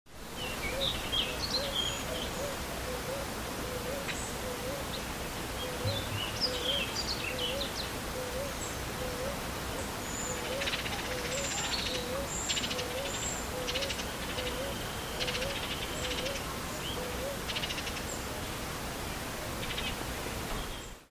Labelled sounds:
Orchard Oriole (Icterus spurius)
- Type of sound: song, song and chatter
- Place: Lamanai Outpost Lodge, Belize
- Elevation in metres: 20
- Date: 2011-03-29